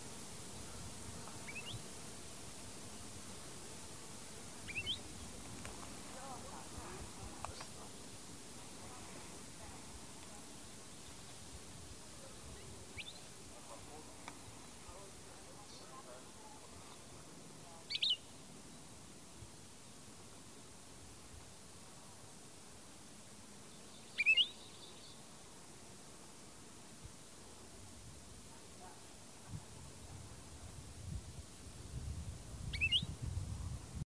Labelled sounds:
Palila (Loxioides bailleui)
- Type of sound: call